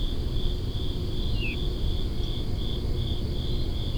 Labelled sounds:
Veery (Catharus fuscescens)
- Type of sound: nocturnal flight call
- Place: Elkins Park, PA, United States
- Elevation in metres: 60
- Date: 2023-09-15 03:38